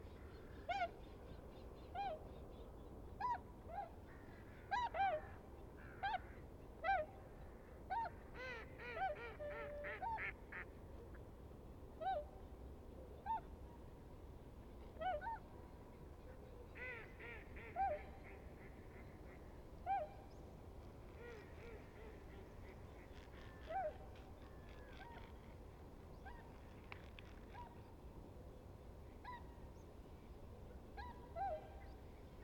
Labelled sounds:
Tundra Swan (Cygnus columbianus)
- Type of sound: call, flight call
- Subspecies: bewickii
- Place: Hensies, Hainaut, Wallonie, Belgium
- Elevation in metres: 20
- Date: 2019-12-05 16:45
- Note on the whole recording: 3 in flight calling for the fourth bird still on the pond. The fourth is calling before take off. Not edited record, traffic noise. Telinga PRO-5 + Zoom H5